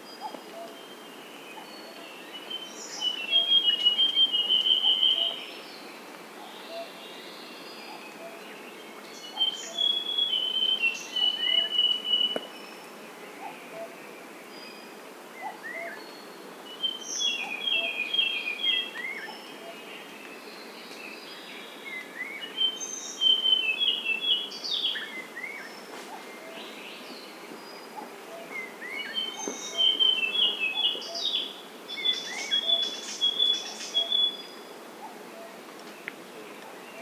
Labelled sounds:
Chinese Blue Flycatcher (Cyornis glaucicomans)
- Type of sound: song